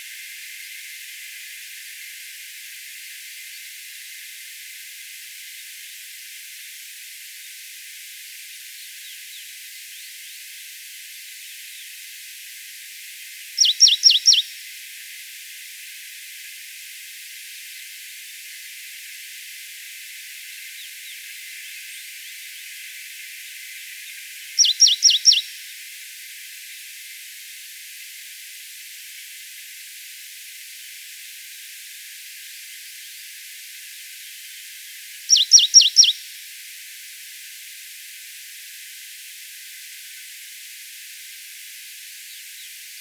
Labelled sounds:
Dusky Warbler (Phylloscopus fuscatus)
- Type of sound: song